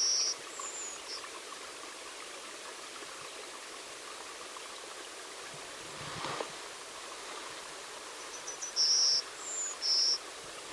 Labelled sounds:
Yellowhammer (Emberiza citrinella)
- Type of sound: song